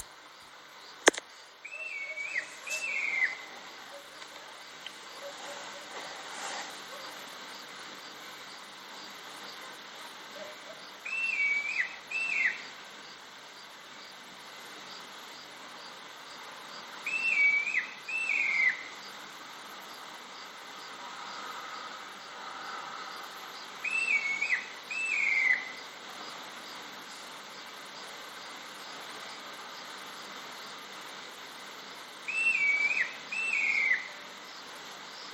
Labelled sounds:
Montane Nightjar (Caprimulgus poliocephalus)
- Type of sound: nocturnal flight call